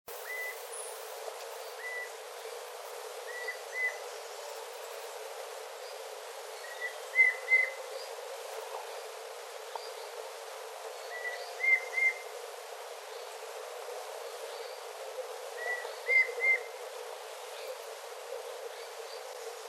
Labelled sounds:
White-bellied Antpitta (Grallaria hypoleuca)
- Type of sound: call, song
- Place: NE of San Jose de Lourdes, Cajamarca, Peru
- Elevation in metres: 2100
- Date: 1998-08-15 9:30
- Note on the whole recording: First cut after whistled imitation, later cuts (1:40 on) after playback of the same individual, from a bird sitting <1m up. Only seen fleetingly; was in dense tangled second growth at lower edge of an overgrown chacra